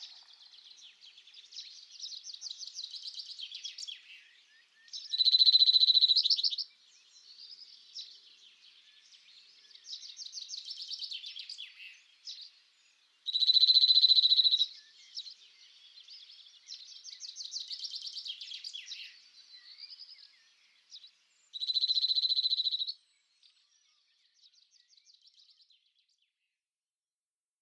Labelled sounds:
Cirl Bunting (Emberiza cirlus)
- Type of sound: song